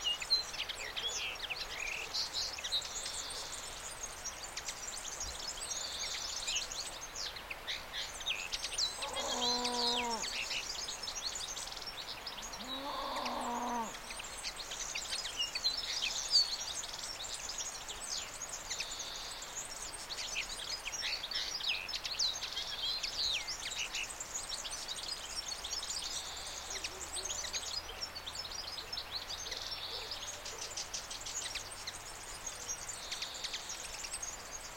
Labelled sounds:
Common Linnet (Linaria cannabina)
- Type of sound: song